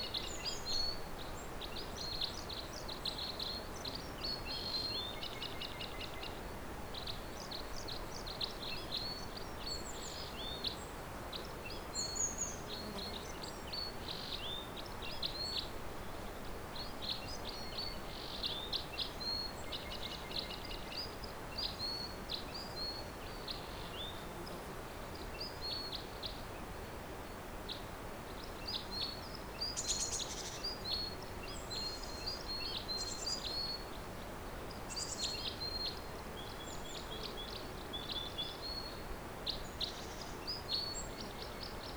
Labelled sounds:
Red Crossbill (Loxia curvirostra)
- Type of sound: song